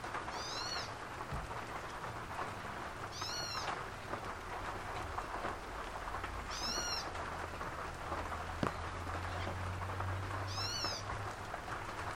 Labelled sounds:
Orange-billed Nightingale-Thrush (Catharus aurantiirostris)
- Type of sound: song
- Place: Monteverde, Provincia de Puntarenas, Costa Rica
- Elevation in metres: 1400
- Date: 2017-11-23 06:00